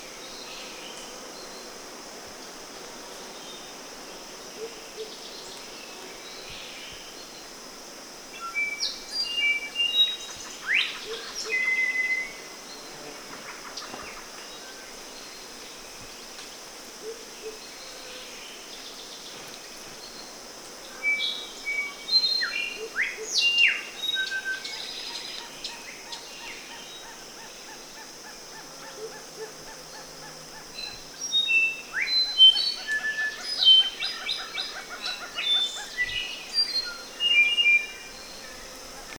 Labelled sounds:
Slate-colored Solitaire (Myadestes unicolor)
- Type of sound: song